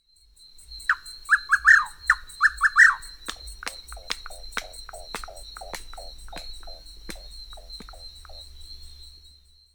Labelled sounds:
Rufous Nightjar (Antrostomus rufus)
- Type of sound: flight call, song
- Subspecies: rufus
- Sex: male
- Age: adult
- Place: Poções, State of Bahia, Brazil
- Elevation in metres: 850
- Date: 2022-10-08 19:00